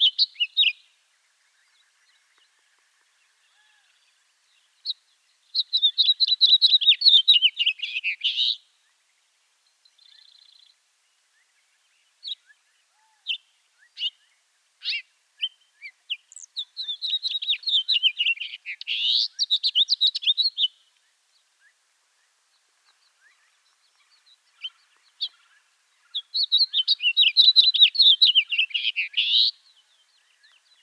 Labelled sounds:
House Finch (Haemorhous mexicanus)
- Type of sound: song